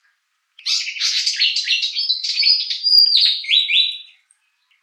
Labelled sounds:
Malaysian Pied Fantail (Rhipidura javanica)
- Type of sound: alarm call
- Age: adult
- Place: Tambon Lam Pho, Amphoe Bang Bua Thong, Chang Wat Nonthaburi, Thailand
- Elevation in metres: 0
- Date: 2021-01-20 15:00